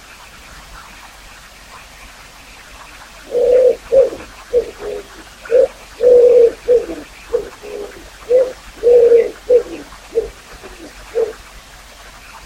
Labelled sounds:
Common Wood Pigeon (Columba palumbus)
- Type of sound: song
- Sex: male
- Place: Chervenakovets, Strelcha, Pazardzhik Province, Bulgaria
- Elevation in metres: 480
- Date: 2015-06-24 17:29